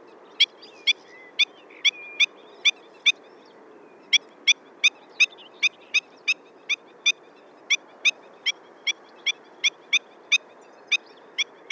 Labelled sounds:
Black-winged Stilt (Himantopus himantopus)
- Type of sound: call